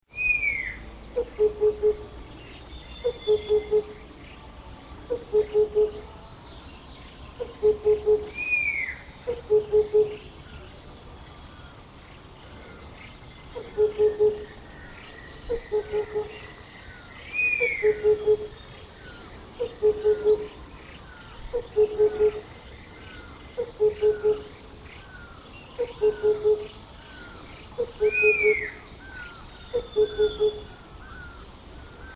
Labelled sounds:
Himalayan Cuckoo (Cuculus saturatus)
- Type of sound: call, song
- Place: Lava, Darjeeling, West Bengal, India
- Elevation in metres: 2000
- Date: 2016-05-22 08:00